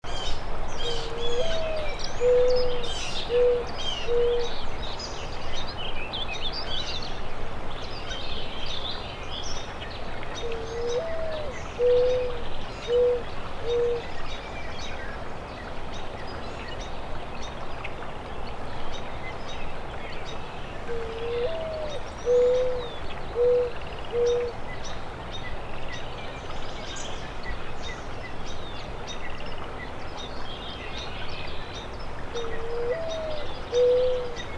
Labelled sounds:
Mourning Dove (Zenaida macroura)
- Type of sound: song
- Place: White Rocks/Dry Creek Trail Area, Boulder County, Colorado, United States
- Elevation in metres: 1500
- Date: 2015-05-31 05:42
- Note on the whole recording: Extended sample of typical song. Bird singing from perch on snag almost directly overhead of trail